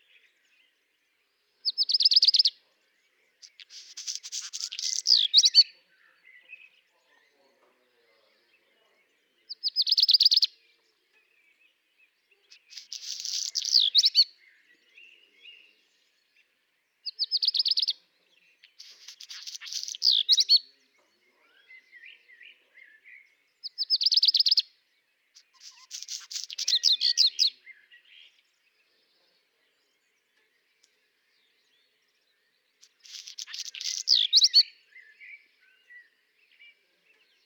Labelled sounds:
Black Redstart (Phoenicurus ochruros)
- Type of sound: song